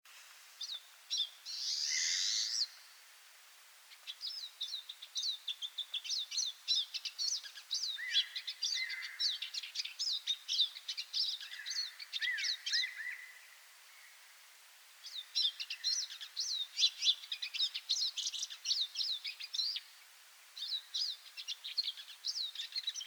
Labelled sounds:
Pine Siskin (Spinus pinus)
- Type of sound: call, song
- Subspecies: macropterus
- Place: La Corona Arriba, Sierra San Pedro Martir, Baja California, Mexico
- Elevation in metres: 2400
- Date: 2001-06-15 19:50
- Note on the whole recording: two birds, second recording of them